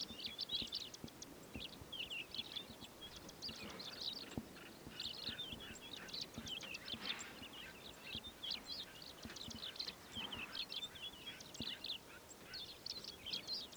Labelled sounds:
Melodious Lark (Mirafra cheniana)